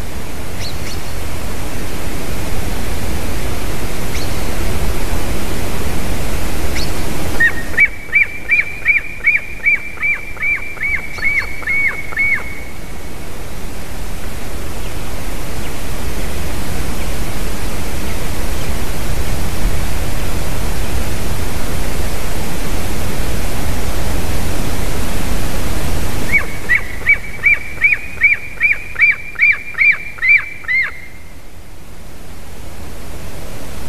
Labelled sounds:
White-tailed Eagle (Haliaeetus albicilla)